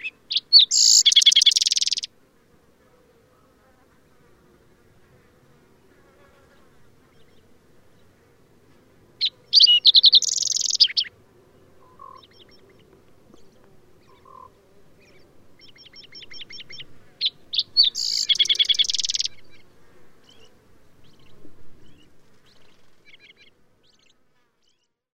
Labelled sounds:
Green-tailed Towhee (Pipilo chlorurus)
- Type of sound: song